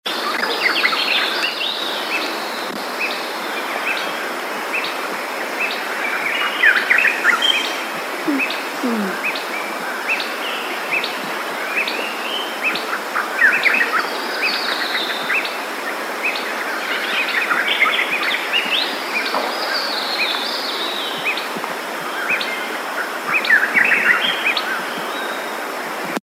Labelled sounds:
Willcocks's Honeyguide (Indicator willcocksi)
- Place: Serra Uige, Angola
- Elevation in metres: 850
- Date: 2018-09-07 10:00
- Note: First record of Willcocks's Honeyguide for Angola. Associated with the following publication: Mills MSL, Boesman P. 2020. First confirmed record of Willcocks’s Honeyguide Indicator willcocksi for Angola. Bulletin of the African Bird Club 27: 234-236